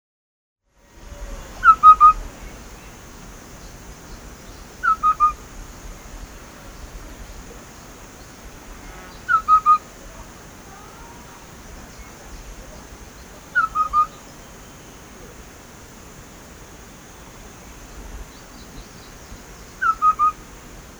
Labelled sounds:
Streak-breasted Scimitar Babbler (Pomatorhinus ruficollis)
- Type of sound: call, duet, song
- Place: Damji, Jigme Dorji National Park, Bhutan
- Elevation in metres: 2200
- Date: 1994-05-25 15:30